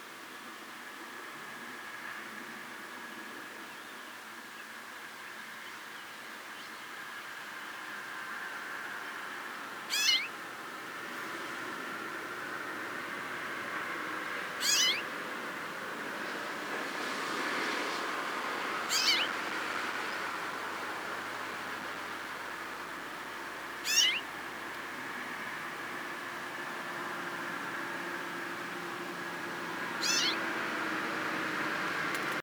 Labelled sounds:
Common Rosefinch (Carpodacus erythrinus)
- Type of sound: call